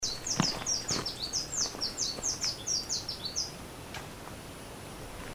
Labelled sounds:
Yellow-crowned Whitestart (Myioborus flavivertex)
- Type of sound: flight call, song
- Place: El Dorado Lodge, Santa Marta, Magdalena, Colombia
- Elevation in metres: 1900
- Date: 2013-06-13 11:00